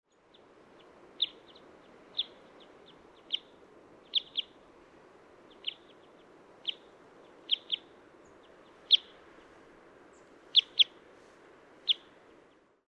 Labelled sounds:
Red Crossbill (Loxia curvirostra)
- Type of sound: flight call
- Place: Troodos, Cyprus
- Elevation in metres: 1600
- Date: 2018-11-22 09:00